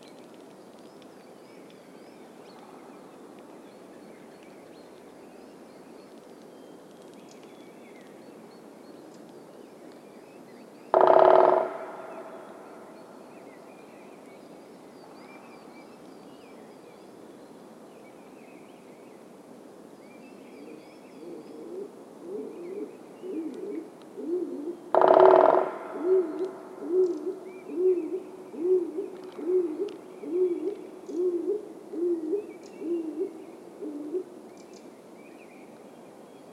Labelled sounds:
Stock Dove (Columba oenas)